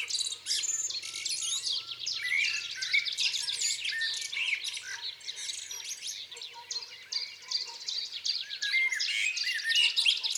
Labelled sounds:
Common Blackbird (Turdus merula)
- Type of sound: song